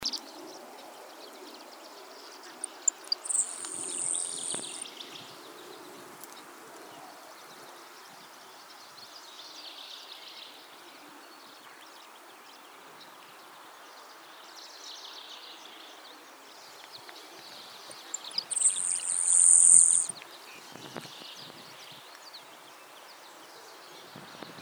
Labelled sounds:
Grasshopper Sparrow (Ammodramus savannarum)
- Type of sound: song
- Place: Franklin Township, Somerset, New Jersey, United States
- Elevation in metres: 30
- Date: 2013-05-12 10:00
- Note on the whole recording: Natural 'typical' song from a bird (probably different from XC133536 or XC133537) perched about 20cm up on dead stalk amid young red clover meadow, turning occasionally between songs. Wind